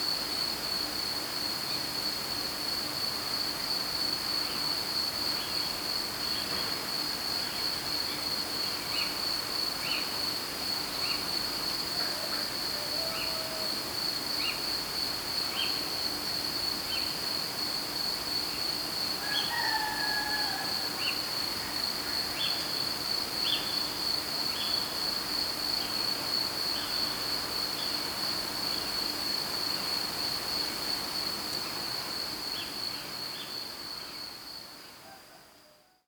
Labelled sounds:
Little Owl (Athene noctua)
- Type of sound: call